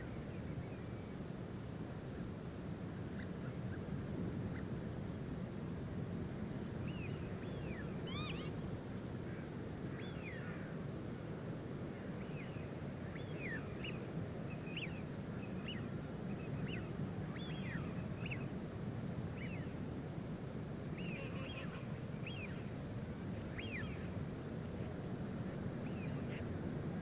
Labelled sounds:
Redwing (Turdus iliacus)
- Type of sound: nocturnal flight call